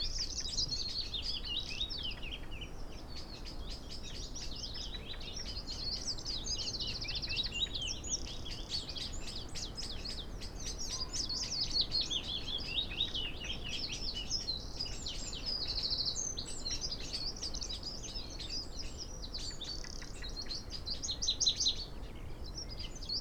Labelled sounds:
Willow Warbler (Phylloscopus trochilus)
- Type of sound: song